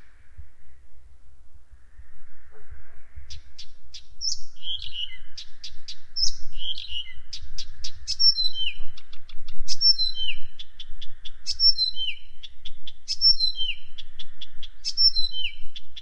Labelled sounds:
Blyth's Reed Warbler (Acrocephalus dumetorum)